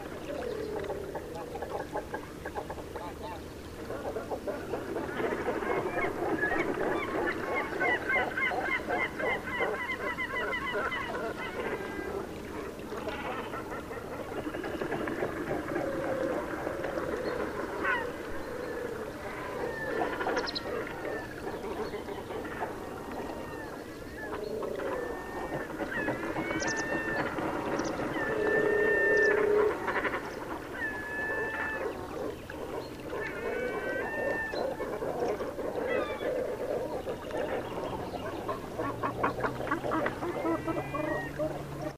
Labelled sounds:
Great Cormorant (Phalacrocorax carbo)
- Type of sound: call